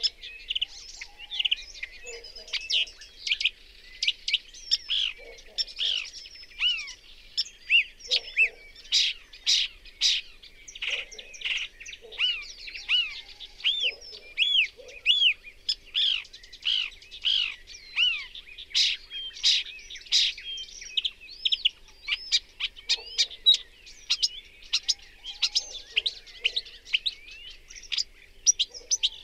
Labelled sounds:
Marsh Warbler (Acrocephalus palustris)
- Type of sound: song